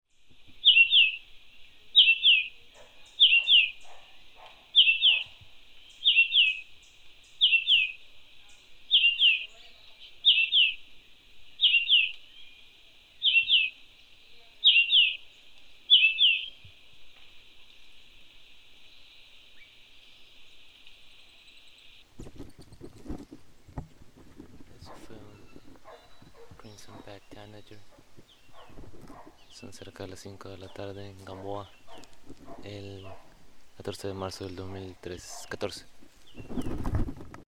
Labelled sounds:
Crimson-backed Tanager (Ramphocelus dimidiatus)
- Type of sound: song
- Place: Pipeline Road, Panama
- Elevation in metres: 70
- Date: 2014-03-14 16:00